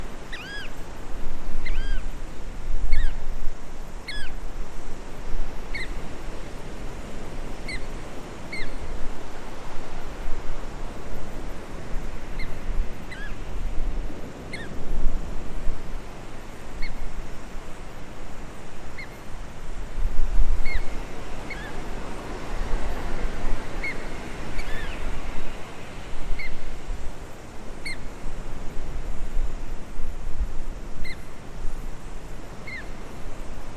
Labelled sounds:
Variable Oystercatcher (Haematopus unicolor)
- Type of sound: alarm call
- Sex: female, male
- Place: Okarito, Westland District, West Coast, New Zealand
- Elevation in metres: 10
- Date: 2018-01-26 13:00
- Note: with 1 chick